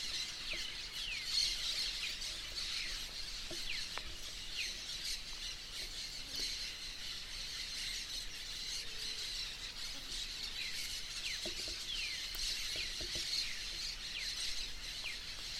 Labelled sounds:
Streaked Saltator (Saltator striatipectus)
- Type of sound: song